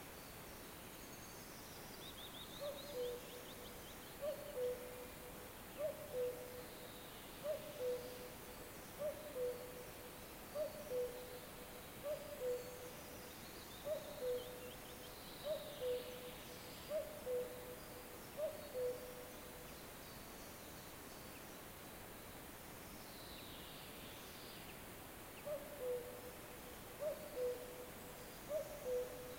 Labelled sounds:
Common Cuckoo (Cuculus canorus)
- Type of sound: song
- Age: adult
- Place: Dubrava, Brescki rajon, Brest Region, Belarus
- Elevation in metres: 160
- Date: 2021-06-26 06:41